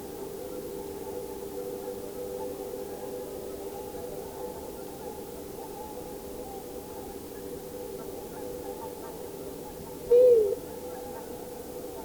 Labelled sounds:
Long-eared Owl (Asio otus)
- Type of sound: call